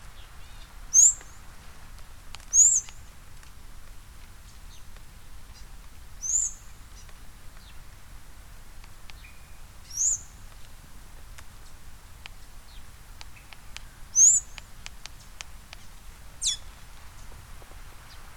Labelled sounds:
Sayaca Tanager (Thraupis sayaca)
- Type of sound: call
- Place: Chapada dos Guimaraes, Mato Grosso, Brazil
- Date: 2005-07-19 09:00
- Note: ID certainty 100%. (Archiv. tape 371 side A track 36 seq. A)